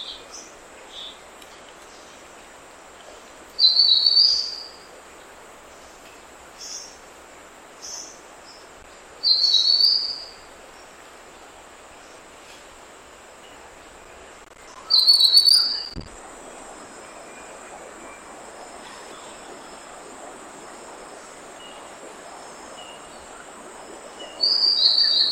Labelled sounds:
Grey-headed Canary-flycatcher (Culicicapa ceylonensis)
- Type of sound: song